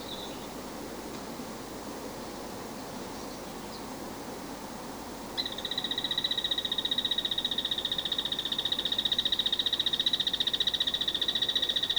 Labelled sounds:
Trilling Tapaculo (Scytalopus parvirostris)
- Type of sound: song